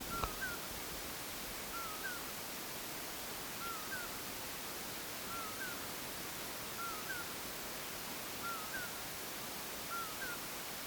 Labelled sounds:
Common Poorwill (Phalaenoptilus nuttallii)
- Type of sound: song
- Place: Bear Canyon, Pryor Mountains, Carbon County, Montana, United States
- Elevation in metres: 1600
- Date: 2017-05-19 21:27